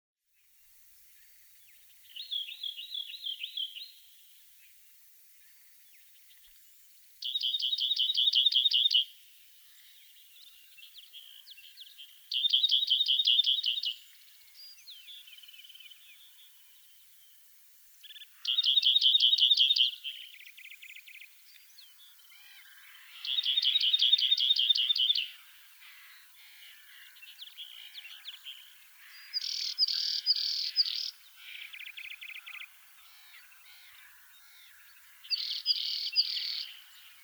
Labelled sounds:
Rock Wren (Salpinctes obsoletus)
- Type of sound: song
- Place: Little Firehole Road, Flaming Gorge NRA, Wyoming, United States
- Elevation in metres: 2100
- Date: 2013-05-17 08:26